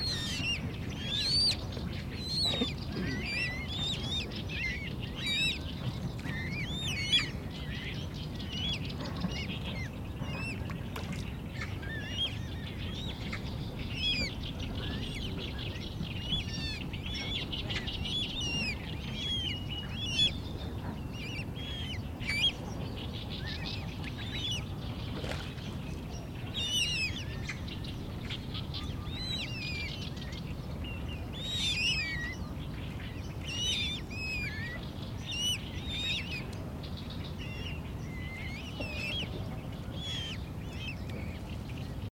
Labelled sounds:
Eurasian Coot (Fulica atra)